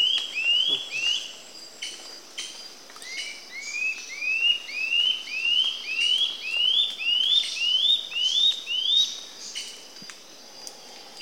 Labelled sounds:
Common Scale-backed Antbird (Willisornis poecilinotus)
- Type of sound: song